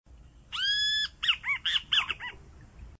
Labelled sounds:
Great Kiskadee (Pitangus sulphuratus)
- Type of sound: song
- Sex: female, male
- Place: Estancia La Candelaria, Buenos Aires, Argentina
- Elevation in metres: 30
- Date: 1979-03-17 17:00
- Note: Song of a kiskadee of unknown sex, perched in a fence post near a marsh